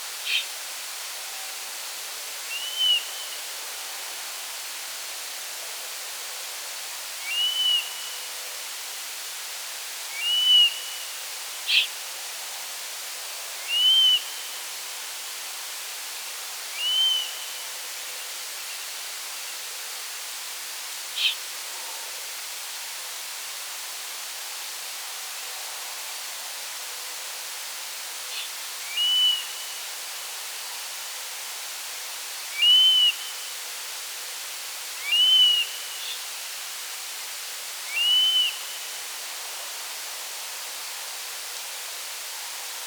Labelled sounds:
Eurasian Stone-curlew (Burhinus oedicnemus)